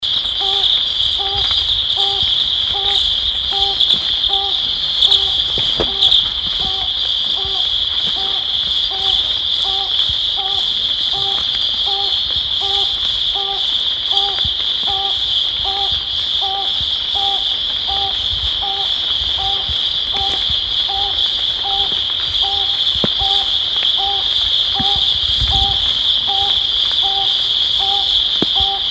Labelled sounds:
Makira Owl (Athene roseoaxillaris)
- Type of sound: song, end of song
- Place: Baranaigasi Ridge, Makira, Solomon Islands
- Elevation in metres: 900
- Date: 2006-12-01 19:30
- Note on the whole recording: Tape ref. B 115-137